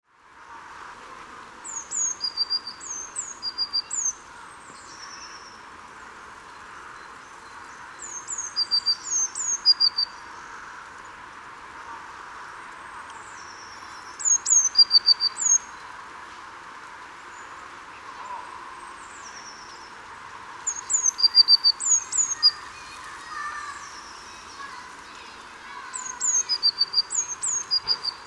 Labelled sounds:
Eurasian Blue Tit (Cyanistes caeruleus)
- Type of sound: song
- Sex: male
- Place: Łazienki Królewskie, Warszawa, mazowieckie, Poland
- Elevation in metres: 80
- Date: 2018-03-18 16:00